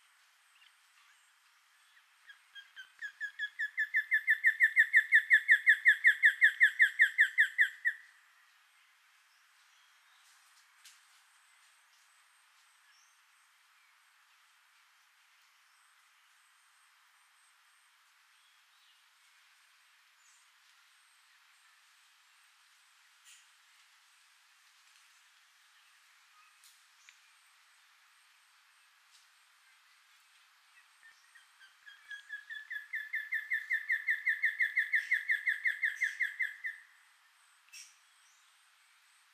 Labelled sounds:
Buff-throated Woodcreeper (Xiphorhynchus guttatus)